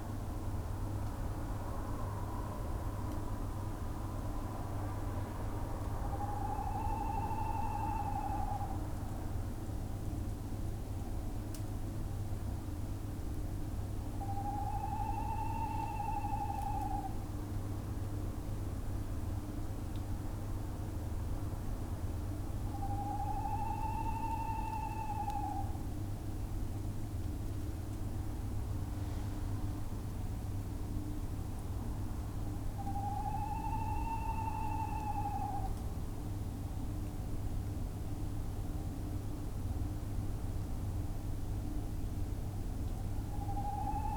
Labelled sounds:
Tawny Owl (Strix aluco)
- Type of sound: call